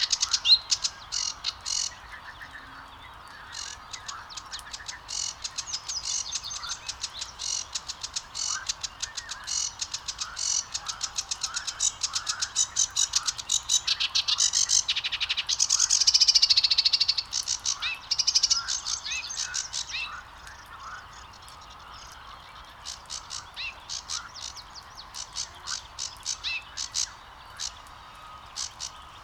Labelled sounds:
Sedge Warbler (Acrocephalus schoenobaenus)
- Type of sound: song